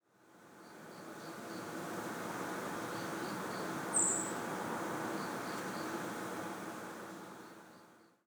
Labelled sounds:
Pale Thrush (Turdus pallidus)
- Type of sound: call, nocturnal flight call
- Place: Tianlin Community, Shanghai, China
- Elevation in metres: 10
- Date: 2022-11-11 22:56